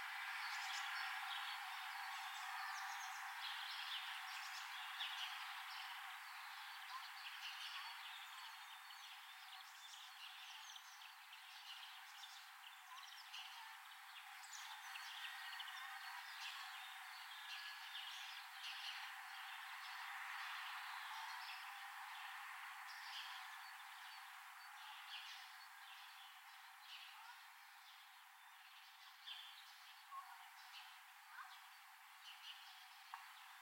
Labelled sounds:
European Greenfinch (Chloris chloris)